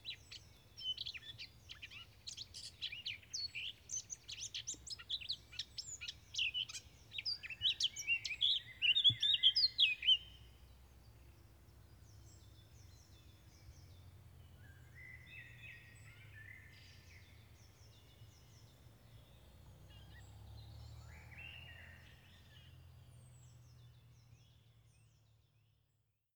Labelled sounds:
Eurasian Blackcap (Sylvia atricapilla)